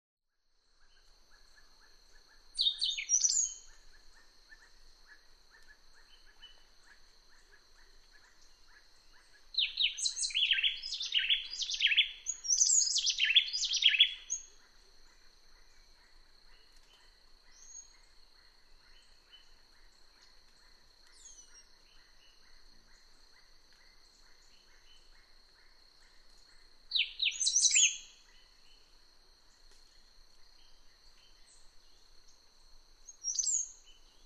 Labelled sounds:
Cabanis's Wren (Cantorchilus modestus)
- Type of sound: song
- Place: Finca Rubel Chaim, Alta Verapaz, Guatemala
- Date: 2024-02-18 07:00
- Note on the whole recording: Song initiated confusingly by song phrase of a Rusty Sparrow